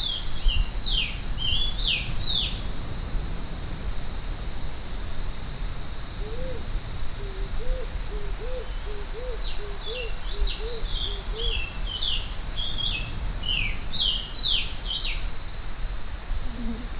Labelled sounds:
Ranongga White-eye (Zosterops splendidus)
- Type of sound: song